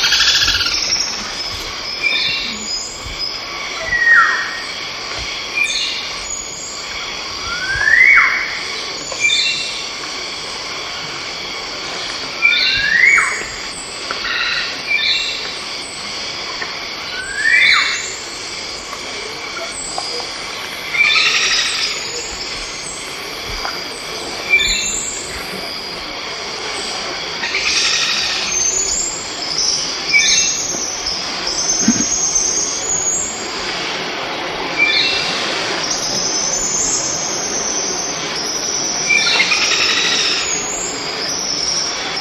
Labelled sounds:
Ashy Woodpecker (Mulleripicus fulvus)